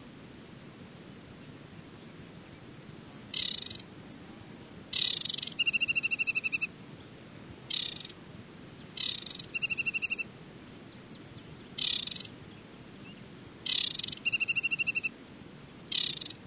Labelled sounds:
Aquatic Warbler (Acrocephalus paludicola)
- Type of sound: song